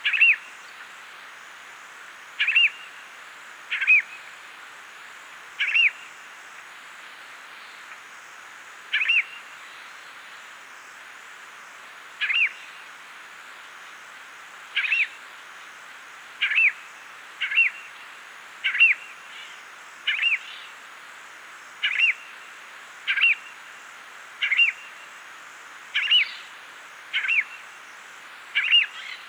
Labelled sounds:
Yellow-rumped Marshbird (Pseudoleistes guirahuro)
- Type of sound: call